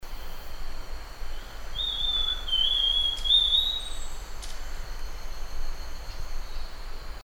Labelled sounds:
Grey-headed Babbler (Stachyris poliocephala)
- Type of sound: song
- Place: Ulu Mudah, Kedah (nr Earth Lodge), Malaysia
- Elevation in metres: 140
- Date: 2011-11-14 08:15